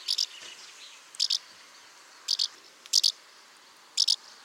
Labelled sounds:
Common House Martin (Delichon urbicum)
- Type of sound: call, flight call
- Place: Raizeux, Yvelines, Île-de-France, France
- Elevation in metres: 130
- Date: 2020-06-10 18:00